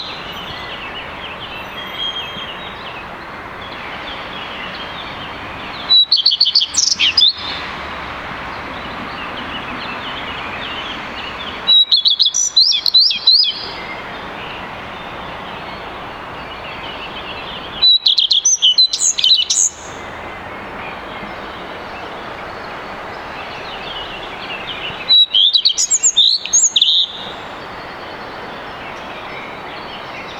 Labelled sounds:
Common Redstart (Phoenicurus phoenicurus)
- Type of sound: song